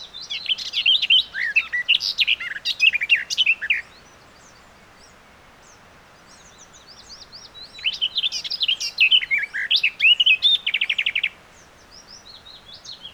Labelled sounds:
Garden Warbler (Sylvia borin)